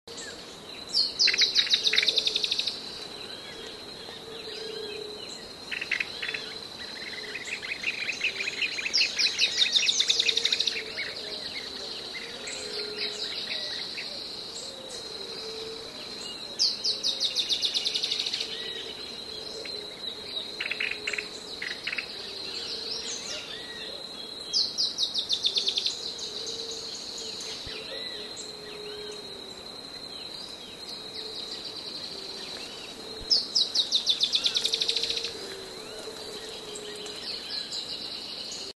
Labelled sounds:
Dusky-tailed Antbird (Drymophila malura)
- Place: PROCOSARA, PN San Rafael, Paraguay
- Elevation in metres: 200
- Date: 2007-06-19 18:20